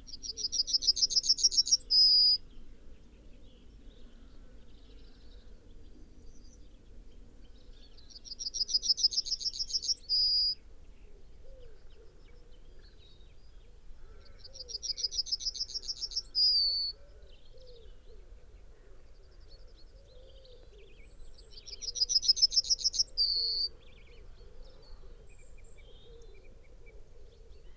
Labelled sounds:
Yellowhammer (Emberiza citrinella)
- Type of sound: song